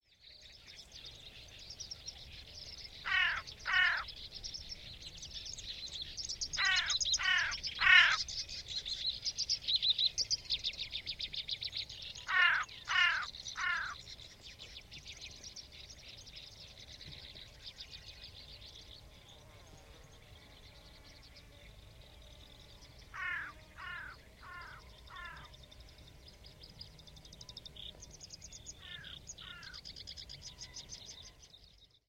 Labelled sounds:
Carrion Crow (Corvus corone)
- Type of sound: flight call
- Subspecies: orientalis
- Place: Muraviovka Park, Russian Federation
- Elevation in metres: 120
- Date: 2016-06-06 07:52